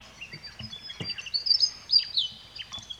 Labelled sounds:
Willie Wagtail (Rhipidura leucophrys)
- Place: Tidbinbilla sanctuary, Australian Capital Territory, Australia
- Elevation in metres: 750
- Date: 2020-09-12 08:00